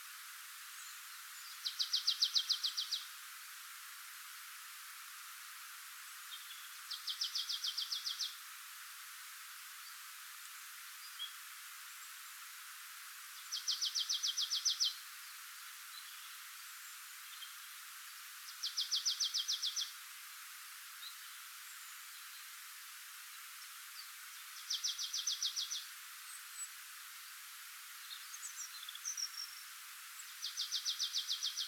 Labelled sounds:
Marsh Tit (Poecile palustris)
- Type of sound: song